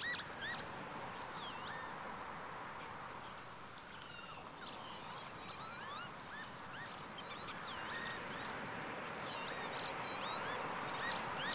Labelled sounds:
Northern Lapwing (Vanellus vanellus)
- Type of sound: nocturnal flight call